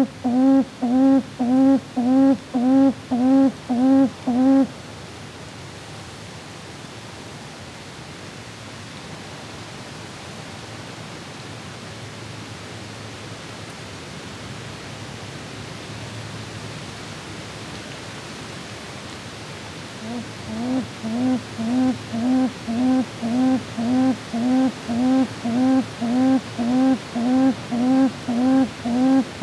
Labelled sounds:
Tawny Frogmouth (Podargus strigoides)
- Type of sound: song